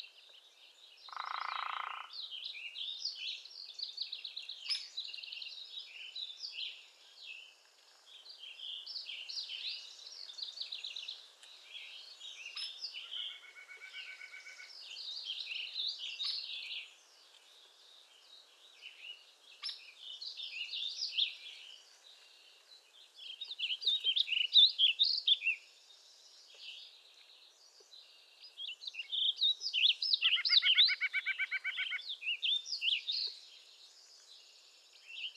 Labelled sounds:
Warbling Vireo (Vireo gilvus)
- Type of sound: song